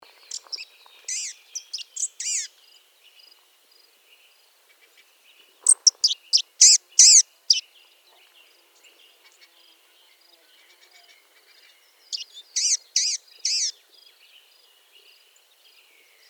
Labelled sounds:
Blue-grey Gnatcatcher (Polioptila caerulea)
- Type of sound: call, song
- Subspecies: amoenissima
- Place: Blue Creek, Big Bend Naitonal Park, Brewster Co., Texas, United States
- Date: 2009-05-17 08:20